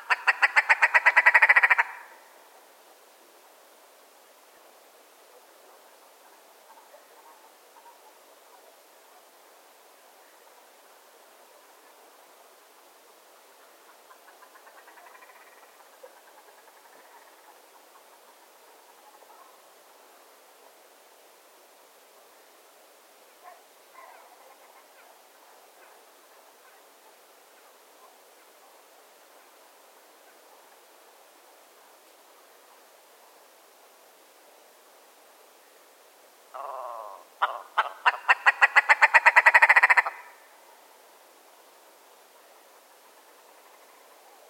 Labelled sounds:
Willow Ptarmigan (Lagopus lagopus)
- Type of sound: song